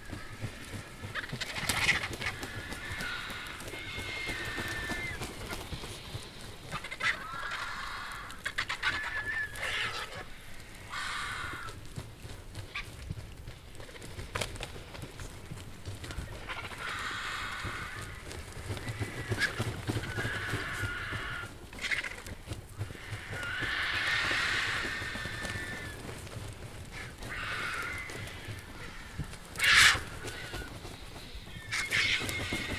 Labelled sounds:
Griffon Vulture (Gyps fulvus)
- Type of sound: call